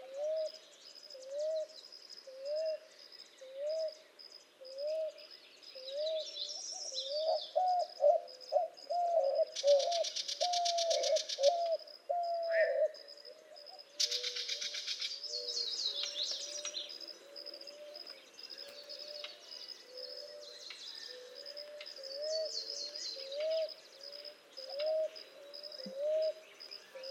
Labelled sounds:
Common Ground Dove (Columbina passerina)
- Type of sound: song